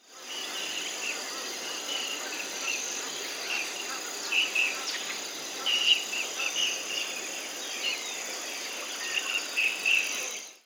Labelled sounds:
Rainbow Bee-eater (Merops ornatus)
- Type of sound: flight call
- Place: Kakadu National Park (near Kakadu), Northern Territory, Australia
- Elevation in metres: 10
- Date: 2013-11-06 07:30